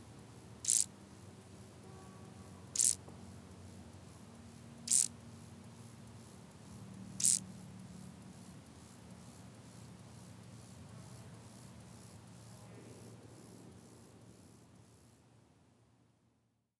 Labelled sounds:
Field Grasshopper (Chorthippus brunneus)